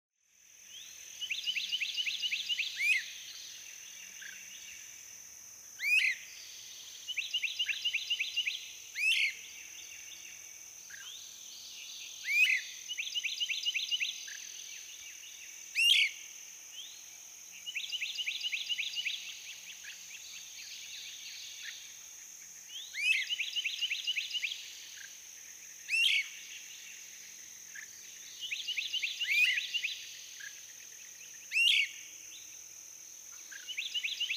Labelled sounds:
Great Crested Flycatcher (Myiarchus crinitus)
- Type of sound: dawn song
- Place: Osceola National Forest, Lake City, Columbia County, Florida, United States
- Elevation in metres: 50
- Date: 2015-06-10 05:55